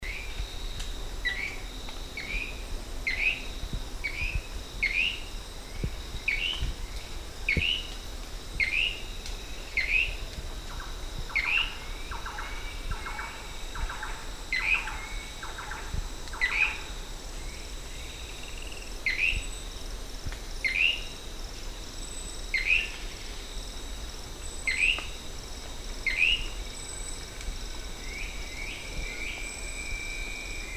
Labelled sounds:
Snow-capped Manakin (Lepidothrix nattereri)
- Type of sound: song
- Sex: male
- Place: Itaituba, Para, Brazil
- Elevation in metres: 70
- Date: 2012-10-02 08:00